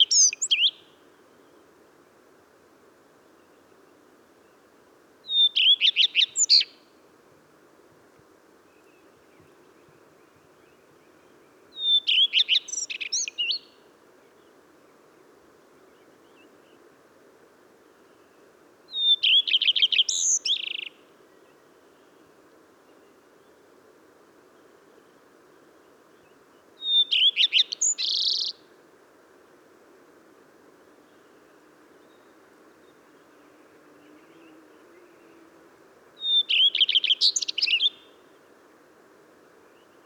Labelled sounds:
Common Redstart (Phoenicurus phoenicurus)
- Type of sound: song